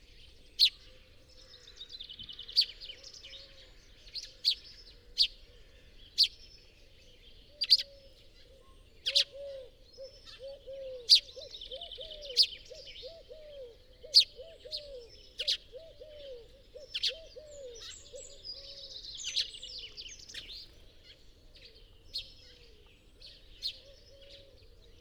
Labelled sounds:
Eurasian Tree Sparrow (Passer montanus)
- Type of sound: call
- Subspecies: montanus
- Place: Ryedale District (near Helperthorpe), North Yorkshire, England, United Kingdom
- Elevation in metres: 80
- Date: 2020-03-20 06:00